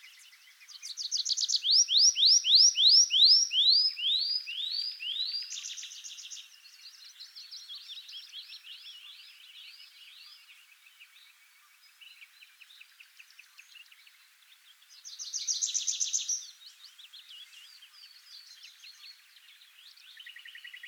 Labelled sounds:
Tree Pipit (Anthus trivialis)
- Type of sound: song